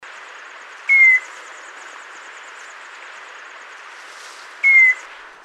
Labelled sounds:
Red-and-white Antpitta (Grallaria erythroleuca)
- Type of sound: call
- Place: Wayqecha Research Station, Manu Road, Peru
- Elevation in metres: 2600
- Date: 2018-05-22 07:03
- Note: Nearby ... and then we lost it